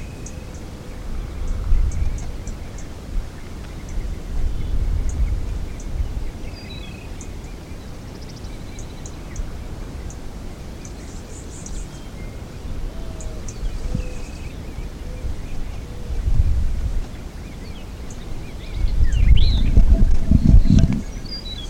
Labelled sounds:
White-eyed Vireo (Vireo griseus)
- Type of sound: song